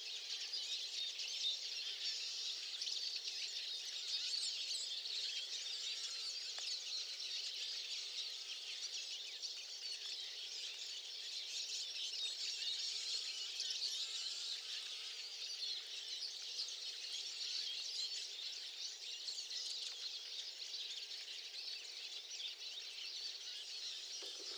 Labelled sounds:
Eurasian Siskin (Spinus spinus)
- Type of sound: call, song, subsong
- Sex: female, male
- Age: adult, juvenile
- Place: Arrondissement d'Argentan (near Champsecret), Orne, Normandy, France
- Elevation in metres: 260
- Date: 2024-03-20 11:28
- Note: Huge flock (at least 100 birds) in the canopy of a Larch woodland